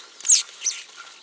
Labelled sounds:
Common Reed Bunting (Emberiza schoeniclus)
- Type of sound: alarm call
- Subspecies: stresemanni
- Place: Gmina Hańsk (near Wojciechów), włodawski, lubelskie, Poland
- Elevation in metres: 160
- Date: 2019-03-20 09:00